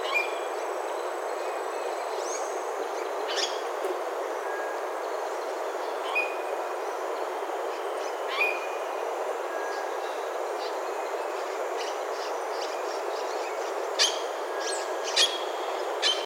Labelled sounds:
Bald Parrot (Pyrilia aurantiocephala)
- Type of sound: call